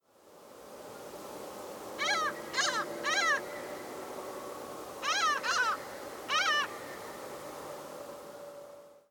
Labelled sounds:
Mediterranean Gull (Ichthyaetus melanocephalus)
- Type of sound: nocturnal flight call
- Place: Tarnos, Landes, Nouvelle-Aquitaine, France
- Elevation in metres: 40
- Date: 2020-06-21 00:26